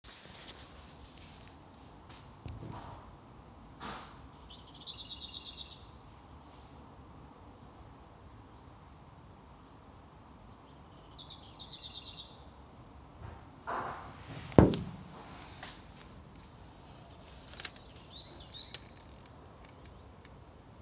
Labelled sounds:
Lesser Whitethroat (Curruca curruca)
- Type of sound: call, song
- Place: Partille Municipality, Västra Götalands län, Sweden
- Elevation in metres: 140
- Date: 2019-06-18 22:00
- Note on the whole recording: The sound that is repeated during the recording